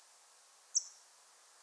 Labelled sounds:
Song Thrush (Turdus philomelos)
- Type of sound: nocturnal flight call
- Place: Augan, Morbihan, Bretagne, France
- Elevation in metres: 90
- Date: 2020-11-05 05:00
- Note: Above the house